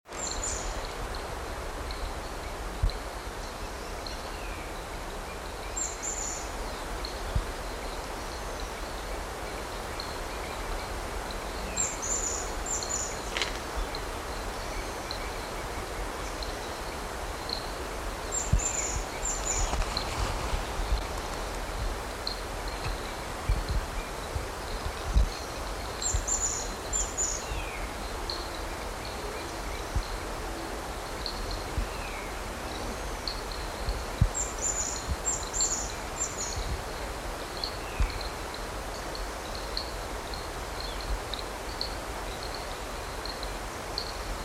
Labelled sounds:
Black-billed Mountain Toucan (Andigena nigrirostris)
- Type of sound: non vocal
- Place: Área La Ceja/Toche, Colombia
- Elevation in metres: 2800
- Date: 1998-06-10